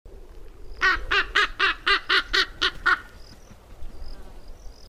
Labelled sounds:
Northern Raven (Corvus corax)
- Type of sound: alarm call, call
- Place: Ainsa (near Aínsa), Huesca, Aragón, Spain
- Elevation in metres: 800
- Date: 2017-04-27
- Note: Peleas. Grabado en un muladar donde se ofrecen restos de ganado para las aves carroñeras